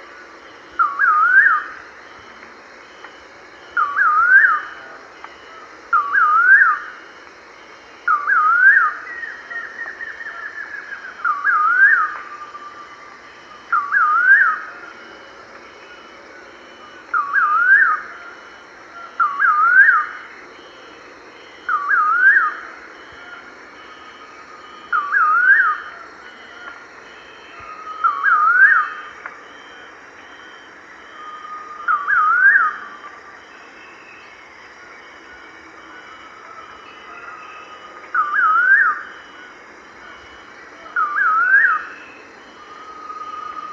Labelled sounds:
Silky-tailed Nightjar (Antrostomus sericocaudatus)
- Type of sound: song